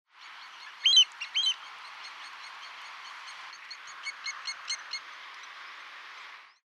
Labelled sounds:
African Oystercatcher (Haematopus moquini)
- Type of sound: call
- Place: Kommetjie, Cape Town area, Western Cape, South Africa
- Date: 2017-09-30 10:00